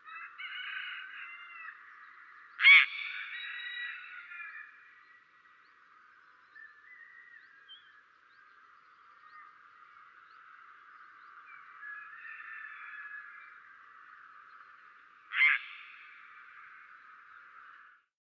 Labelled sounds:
Grey Heron (Ardea cinerea)
- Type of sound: flight call